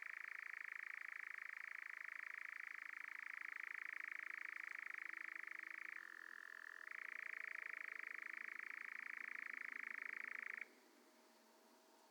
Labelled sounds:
European Nightjar (Caprimulgus europaeus)
- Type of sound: song